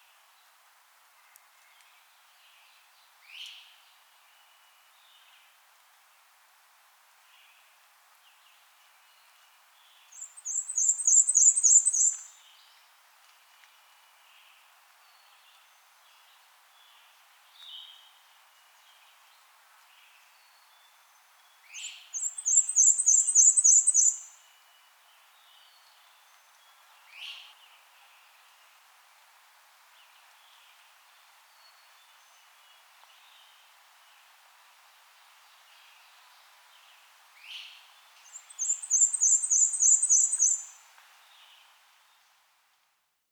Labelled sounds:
Black-and-white Warbler (Mniotilta varia)
- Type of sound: song